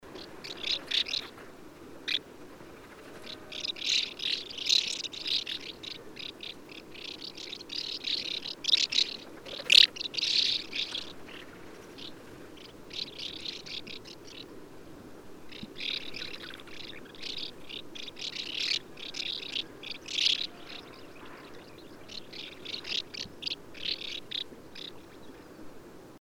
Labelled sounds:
Common House Martin (Delichon urbicum)
- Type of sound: call in flight,song flight
- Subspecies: lagopodum
- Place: Bayankhongorijn Khukh Nuur, Mongolia
- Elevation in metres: 3100
- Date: 2013-06-02 14:54